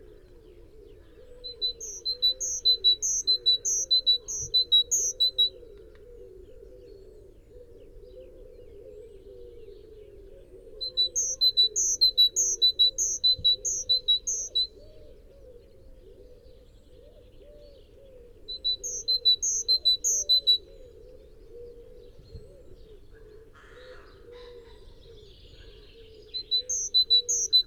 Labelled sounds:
Great Tit (Parus major)